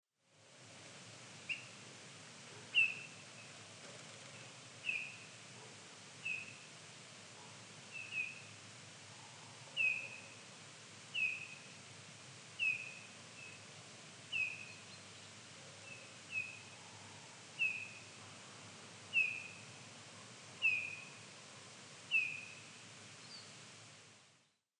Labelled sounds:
Eurasian Bullfinch (Pyrrhula pyrrhula)
- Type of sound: call
- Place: Ettingsand, Östervåla area, Uppland, Sweden
- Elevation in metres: 60
- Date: 2013-03-31 07:30